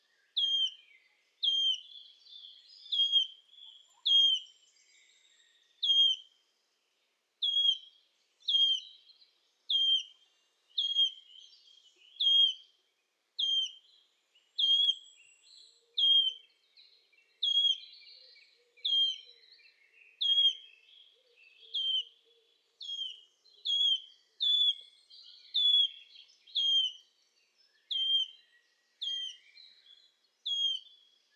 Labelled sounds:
Wood Warbler (Phylloscopus sibilatrix)
- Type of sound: call
- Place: Rochefort-en-Yvelines, Yvelines, Île-de-France, France
- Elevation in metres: 110
- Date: 2020-05-16 21:00